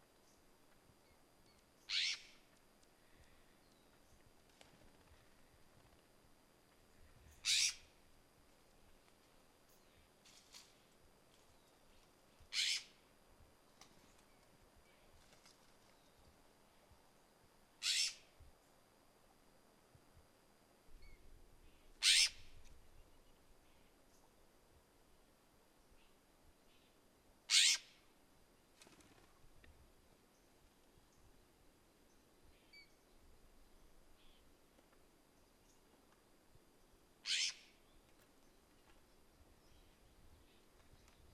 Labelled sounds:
California Scrub Jay (Aphelocoma californica)
- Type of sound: call